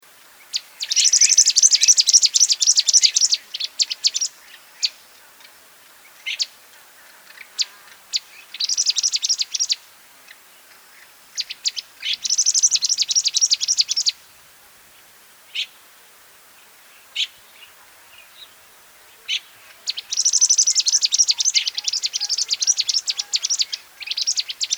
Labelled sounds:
Tiny Cisticola (Cisticola nana)
- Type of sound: song
- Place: Mega-Soda area, Oromia, Ethiopia
- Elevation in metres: 1500
- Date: 2015-12-21